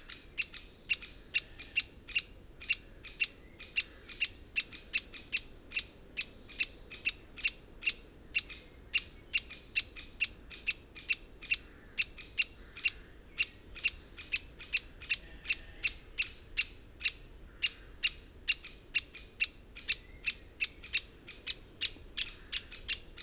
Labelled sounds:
Great Spotted Woodpecker (Dendrocopos major)